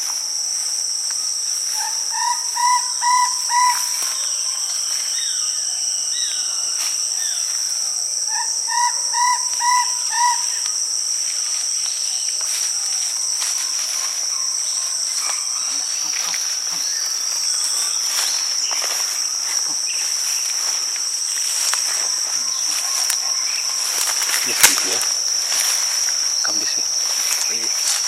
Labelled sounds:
Chestnut-backed Owlet (Glaucidium castanotum)
- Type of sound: song